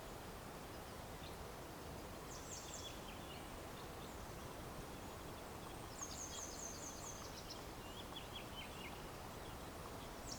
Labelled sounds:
Grey Wagtail (Motacilla cinerea)
- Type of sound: song